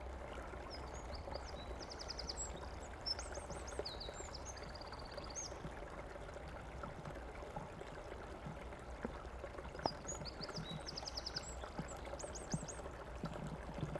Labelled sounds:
Eurasian Wren (Troglodytes troglodytes)
- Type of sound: song
- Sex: male
- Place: Morshyns'ka city council (near Morshyn), Stryis'kyi district, Lviv Oblast, Ukraine
- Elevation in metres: 360
- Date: 2023-03-10 17:30